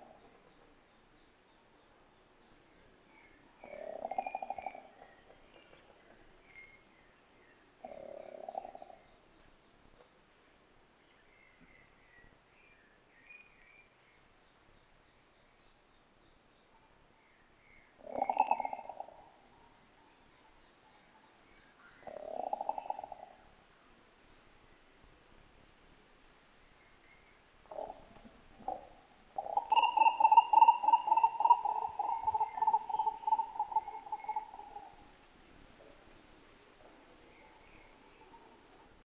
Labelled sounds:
Green Ibis (Mesembrinibis cayennensis)
- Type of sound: call